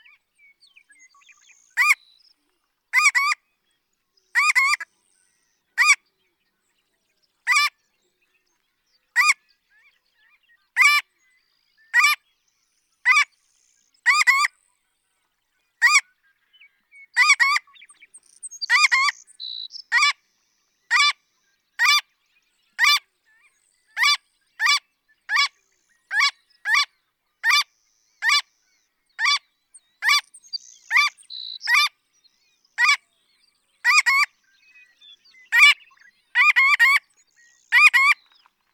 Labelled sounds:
Marbled Godwit (Limosa fedoa)
- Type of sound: call